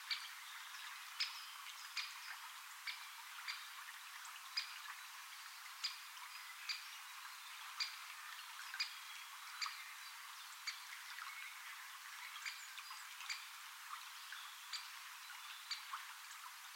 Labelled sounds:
Great Spotted Woodpecker (Dendrocopos major)
- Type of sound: call
- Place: Tombeek Kerkstraat (near Overijse), Vlaams-Brabant, Vlaanderen, Belgium
- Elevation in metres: 20
- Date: 2020-04-01 11:00